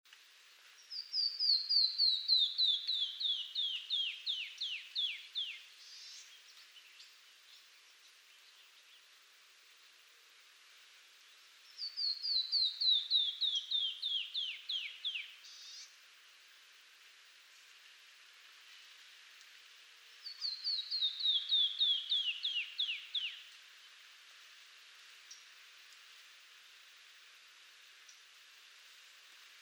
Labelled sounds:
Canyon Wren (Catherpes mexicanus)
- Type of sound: song
- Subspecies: meliphonus
- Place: REMM-- El Chalate Grande, Sonora, MX, Mexico
- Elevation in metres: 600
- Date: 2016-03-23 10:18
- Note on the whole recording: Arroyo Palmarito